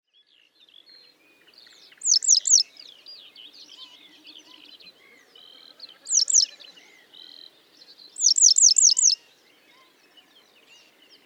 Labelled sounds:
Western Yellow Wagtail (Motacilla flava)
- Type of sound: song
- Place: Dvietes paliene, Ilūkstes novads, Latvia
- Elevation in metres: 90
- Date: 2012-06-16 05:30